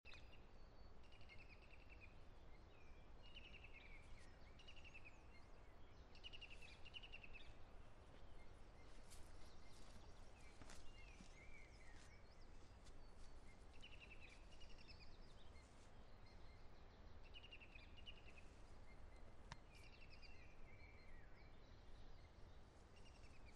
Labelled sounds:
Collared Grosbeak (Mycerobas affinis)
- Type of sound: call
- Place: Mianyang Shi, Sichuan Sheng, China
- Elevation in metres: 2145
- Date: 2016-06-01 11:30
- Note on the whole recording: All recordings at this locality were made on a trail to N of point on road that is marked (elevations taken in the field). Multiple individuals